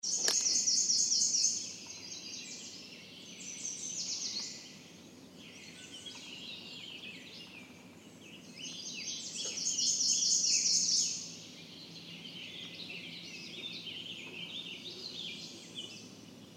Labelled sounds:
Prothonotary Warbler (Protonotaria citrea)
- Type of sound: song
- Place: Tyre (near Savannah), Seneca County, New York, United States
- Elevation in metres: 130
- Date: 2020-05-26 11:30